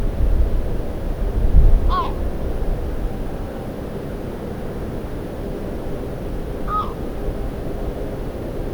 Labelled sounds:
Eurasian Bittern (Botaurus stellaris)
- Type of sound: nocturnal flight call
- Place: Marki, Wołomin County, Masovian Voivodeship, Poland
- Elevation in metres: 80
- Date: 2020-09-29 03:30